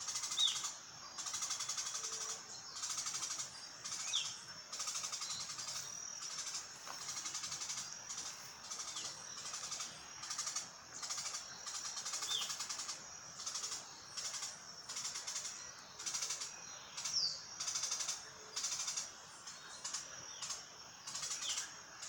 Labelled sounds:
Rufous-and-white Wren (Thryophilus rufalbus)
- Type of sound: call